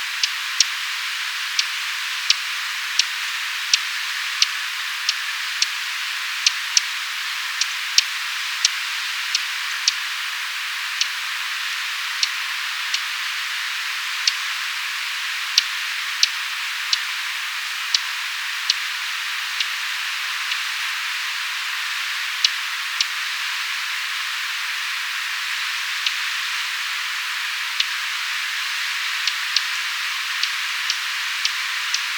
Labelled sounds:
Dusky Warbler (Phylloscopus fuscatus)
- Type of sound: call